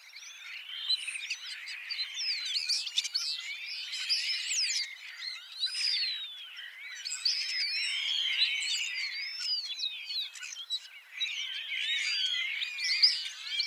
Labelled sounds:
Common Starling (Sturnus vulgaris)